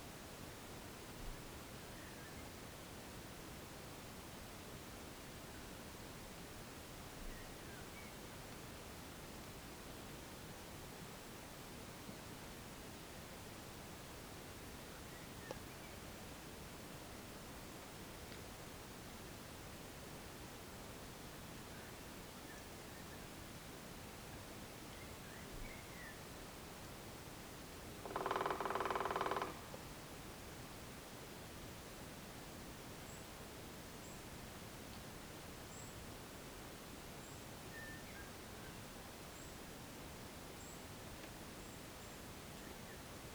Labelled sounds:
Grey-headed Woodpecker (Picus canus)
- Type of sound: drumming